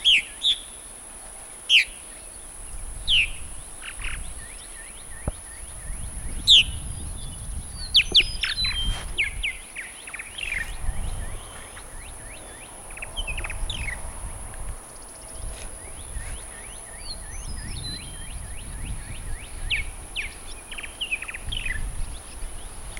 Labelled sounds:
Purple Martin (Progne subis)
- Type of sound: call
- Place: Willow Island, Cameron Parish, Louisiana, United States
- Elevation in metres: 0
- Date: 2016-05-15 16:30